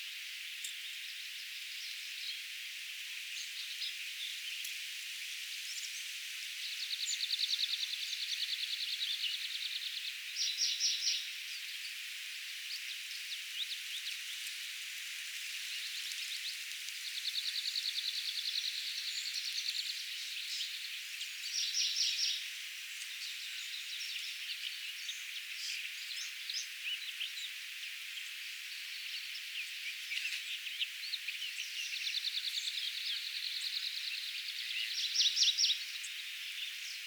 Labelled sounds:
Dusky Warbler (Phylloscopus fuscatus)
- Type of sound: song